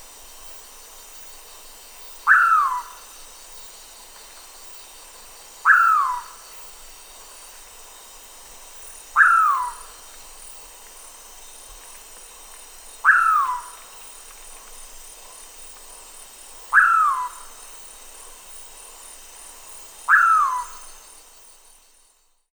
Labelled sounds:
Ocellated Poorwill (Nyctiphrynus ocellatus)
- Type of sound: canto